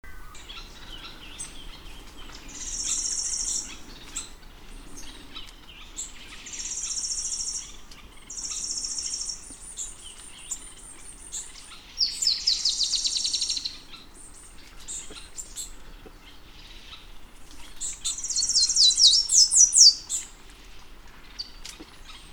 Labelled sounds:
Dusky-tailed Antbird (Drymophila malura)
- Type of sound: song
- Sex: male
- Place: Intervales State Park. Carmo road, Brazil
- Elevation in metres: 900
- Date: 2002-08-11 08:20
- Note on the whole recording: montane forest with much bamboo